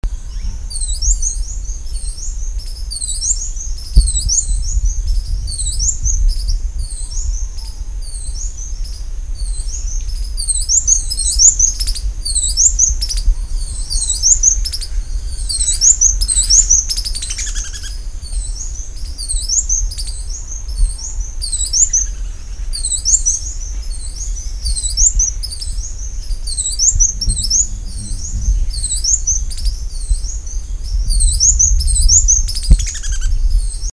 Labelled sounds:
Straight-billed Hermit (Phaethornis bourcieri)
- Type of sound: song
- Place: Bakhuys mountains, Suriname
- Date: 2005-10-27
- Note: at lek